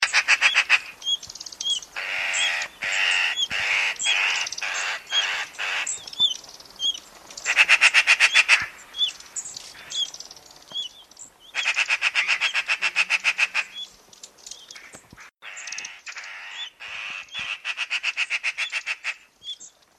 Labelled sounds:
Eurasian Magpie (Pica pica)
- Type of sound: alarm call, call
- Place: Khar Turan National Park (near Biyārjomand), Shahrud, Semnan, Iran
- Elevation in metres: 1100
- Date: 2019-05-01 09:00